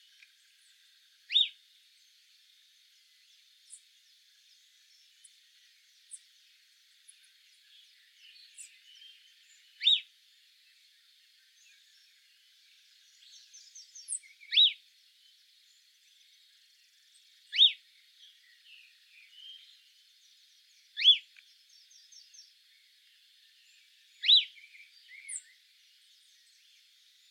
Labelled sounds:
Lesser Elaenia (Elaenia chiriquensis)
- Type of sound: call
- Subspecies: albivertex
- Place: La Chonta (near Pucabamba), Chinchipe, Zamora Chinchipe, Ecuador
- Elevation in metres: 1200
- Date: 2021-07-18 06:30